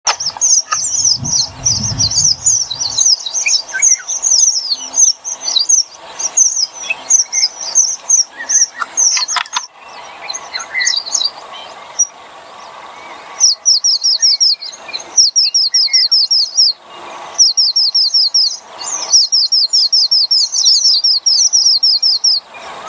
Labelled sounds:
Red Avadavat (Amandava amandava)
- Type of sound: call, flight call, song, subsong
- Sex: female
- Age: adult
- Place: Dadra and Nagar Haveli Wildlife Sanctuary, India
- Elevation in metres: 60
- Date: 2022-10-30 08:30
- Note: Female song and call